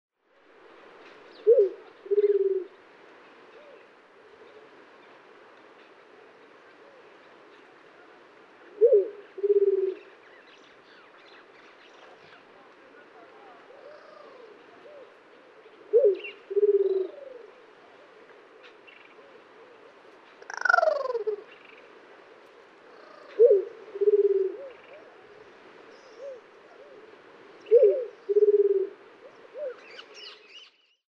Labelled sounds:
Mourning Collared Dove (Streptopelia decipiens)
- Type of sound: call, song
- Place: Simbo resort, Lake Langano, Ethiopia
- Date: 2015-12-08 18:00